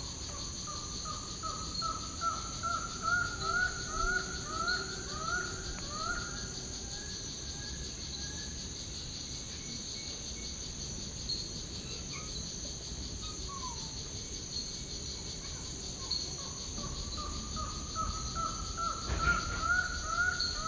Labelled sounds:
Collared Forest Falcon (Micrastur semitorquatus)
- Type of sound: song